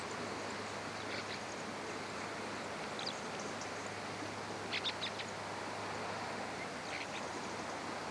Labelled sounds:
Ring Ouzel (Turdus torquatus)
- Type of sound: nocturnal flight call
- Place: Lège-Cap-Ferret, Gironde, Nouvelle-Aquitaine, France
- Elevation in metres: 10
- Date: 2019-10-22 05:00